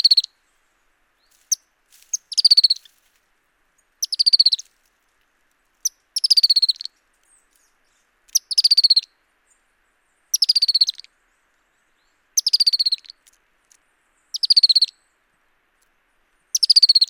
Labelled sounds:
Marcapata Spinetail (Cranioleuca marcapatae)
- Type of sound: song